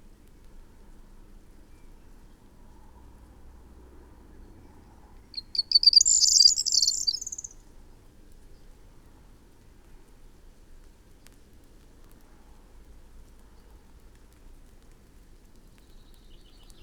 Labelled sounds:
Corn Bunting (Emberiza calandra)
- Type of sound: song